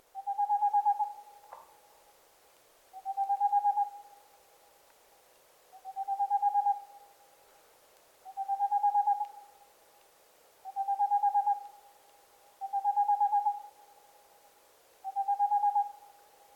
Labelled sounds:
Boreal Owl (Aegolius funereus)
- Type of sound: song
- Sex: male
- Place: Stolowe Mts. NP, kłodzki, Województwo dolnośląskie, Poland
- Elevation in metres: 750
- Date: 2019-04-15 21:12